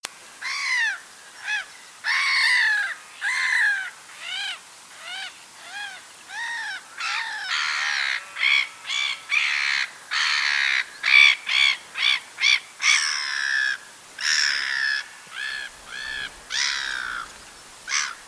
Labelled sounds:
Black-headed Gull (Chroicocephalus ridibundus)
- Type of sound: call, almost sure it is a call
- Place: Wallasey Embankment - Birkenhead, wirral merseyside, England, United Kingdom
- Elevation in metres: 0
- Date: 2018-08-15 11:00